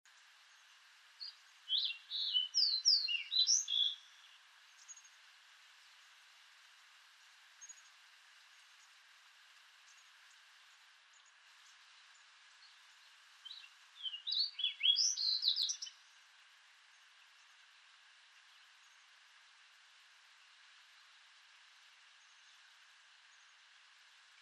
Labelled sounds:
Slate-colored Fox Sparrow (Passerella schistacea)
- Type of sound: imitation, song
- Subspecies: canescens
- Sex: male
- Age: adult
- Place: Kingston Canyon, Toiyabe Range, Nevada, United States
- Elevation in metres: 2100
- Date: 2018-06-06 17:42
- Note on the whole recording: based on call notes here, this population is part of schistacea group, unlike topotypical canescens; singing from the top of a Cercocarpis on the lower slope; interval altered at 0:49, after which in response to playback of call notes from Colorado; individual no 6 recorded here on this date